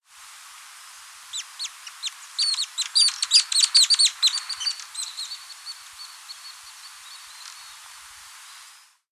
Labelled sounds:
Giant Hummingbird (Patagona gigas)
- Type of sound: song
- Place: Chiguata area, Peru
- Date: 2009-08-06 09:00
- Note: ID certainty 100%. (Archiv. tape 548 side A track 158 seq. A)